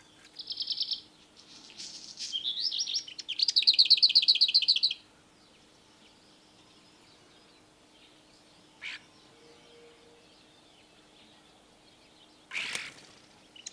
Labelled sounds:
Lesser Whitethroat (Curruca curruca)
- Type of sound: song